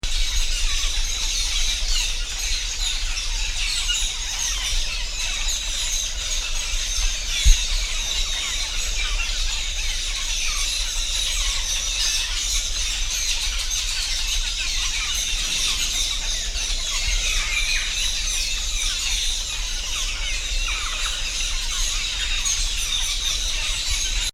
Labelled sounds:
Metallic Starling (Aplonis metallica)
- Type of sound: call
- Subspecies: metallica
- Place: Iron Range National Park, QLD, Australia
- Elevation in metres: 100
- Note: Many individuals coming in to roost in evening